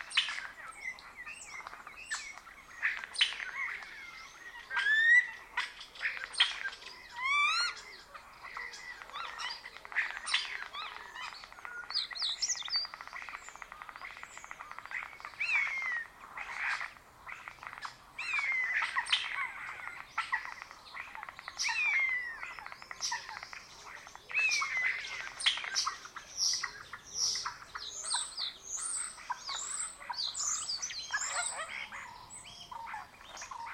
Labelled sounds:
Common Starling (Sturnus vulgaris)
- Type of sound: song